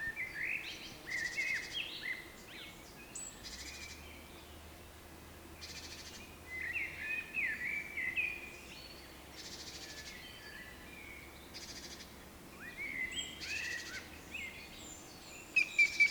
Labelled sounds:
Grey-headed Woodpecker (Picus canus)
- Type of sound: song